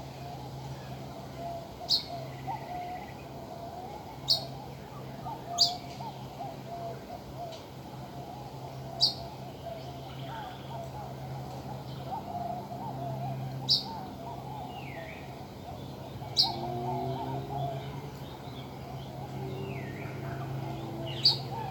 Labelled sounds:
Red-headed Myzomela (Myzomela erythrocephala)
- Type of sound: call